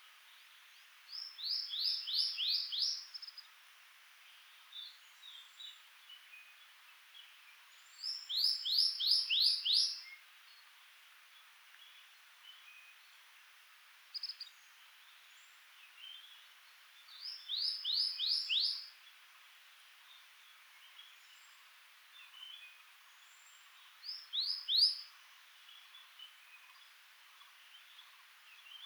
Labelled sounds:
Scarlet Minivet (Pericrocotus speciosus)
- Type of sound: song